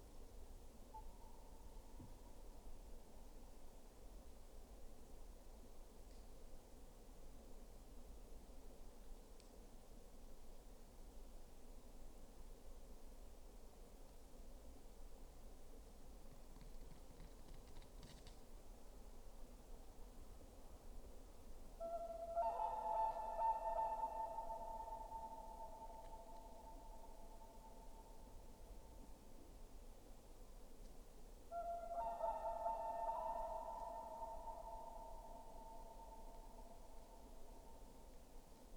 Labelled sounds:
Whooper Swan (Cygnus cygnus)
- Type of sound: flight call